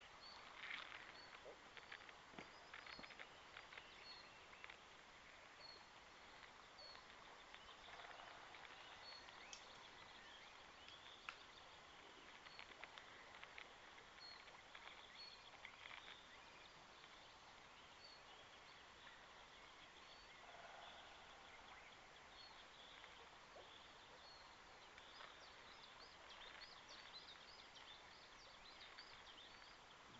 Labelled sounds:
Common Chiffchaff (Phylloscopus collybita)
- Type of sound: call, song
- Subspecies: fulvescens
- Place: Bolshaja Kokshaga, Russian Federation
- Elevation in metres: 80
- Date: 2013-04-30 08:30